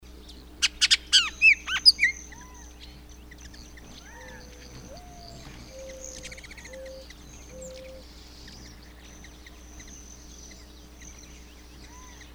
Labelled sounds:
Bullock's Oriole (Icterus bullockii)
- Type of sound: call, song
- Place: Portal, Arizona, United States
- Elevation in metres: 1400
- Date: 2013-04-26 06:18
- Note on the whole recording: last calls and last song were after it flew over to a mesquite where there was a female, but the male then flew off a long way after the last rattle